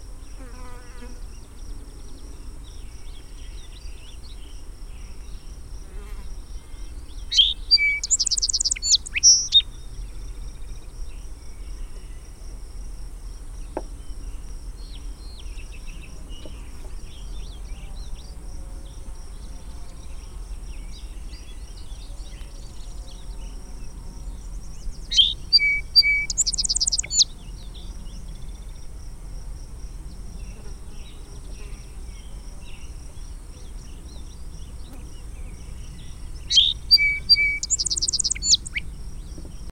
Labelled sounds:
Song Sparrow (Melospiza melodia)
- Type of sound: song